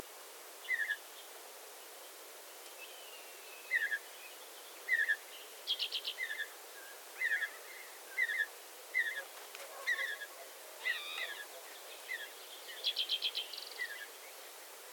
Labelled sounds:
Mountain Bluebird (Sialia currucoides)
- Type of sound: call
- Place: Dinosaur National Monument, Colorado, United States
- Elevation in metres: 1800
- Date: 2007-04-01 9:45